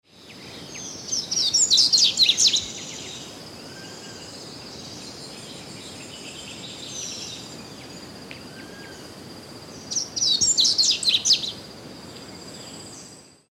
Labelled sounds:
Double-collared Seedeater (Sporophila caerulescens)
- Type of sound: song
- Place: Jujuy: 4 km WNW monolith in PN Calilegua, Argentina
- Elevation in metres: 1500
- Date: 2000-02-07 07:00